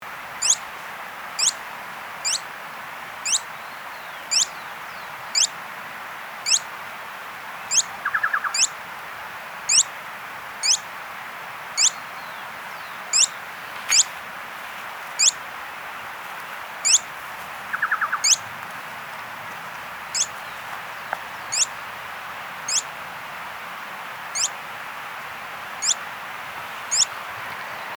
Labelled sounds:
Sharp-billed Canastero (Asthenes pyrrholeuca)
- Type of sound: call
- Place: Rio Minero, Los Lagos, Neuquén, Argentina
- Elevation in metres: 850
- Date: 2019-01-13 19:00
- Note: About 10ft away in shrubby veg near river